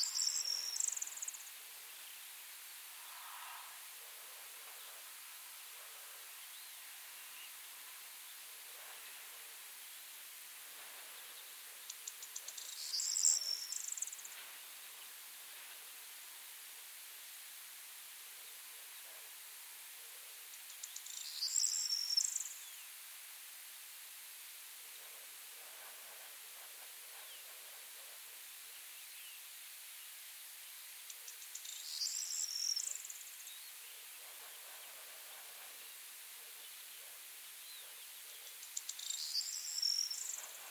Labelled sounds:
Corn Bunting (Emberiza calandra)
- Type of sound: song